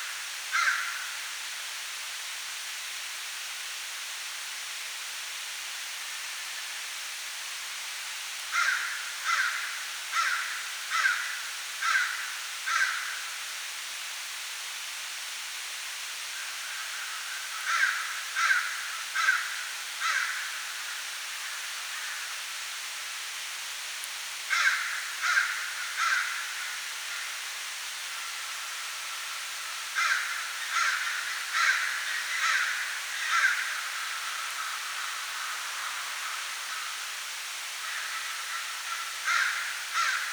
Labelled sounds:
American Crow (Corvus brachyrhynchos)
- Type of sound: call